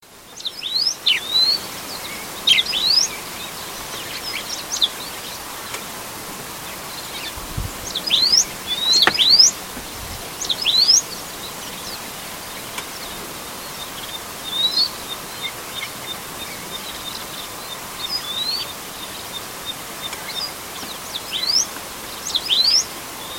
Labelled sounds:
White-throated Swallow (Hirundo albigularis)
- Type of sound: song
- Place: Cradock, Stormberg District, Eastern Cape, South Africa
- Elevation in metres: 950
- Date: 2019-08-19 11:00